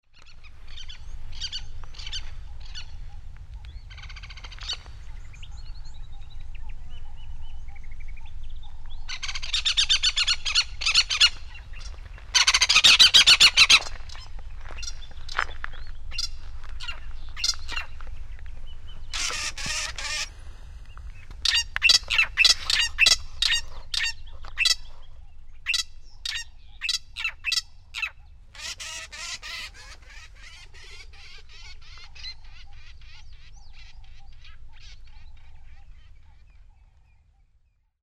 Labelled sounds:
Great Spotted Cuckoo (Clamator glandarius)
- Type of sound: call
- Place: Vaalkop Dam, Bird Sanctuary section, North West, South Africa
- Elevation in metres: 1000
- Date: 2015-10-18 07:30
- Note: I heard a distant Great Spotted Cuckoo in dry thornveld bordering the dam, and played a brief section of its calls. Immediately the bird flew right to me and unexpectedly landed in a tree only about 3 m away (hence the very loud part in the middle of the recording). The cuckoo was then attacked by a Fork-tailed Drongo, which managed to chase it off. Everything after 00:14 is the drongo